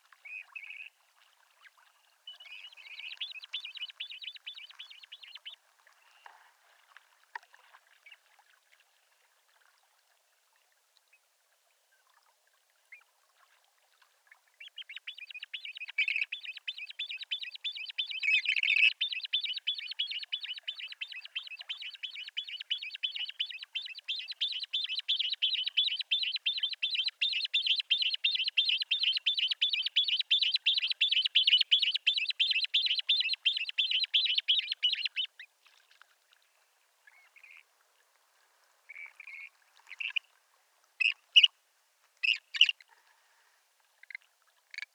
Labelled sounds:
Western Grebe (Aechmophorus occidentalis)